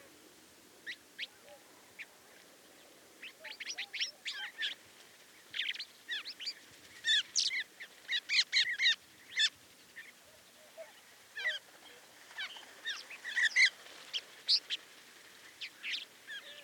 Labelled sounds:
Black Lark (Melanocorypha yeltoniensis)